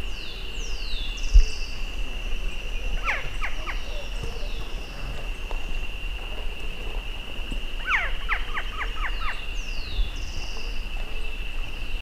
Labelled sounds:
White-tipped Quetzal (Pharomachrus fulgidus)
- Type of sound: call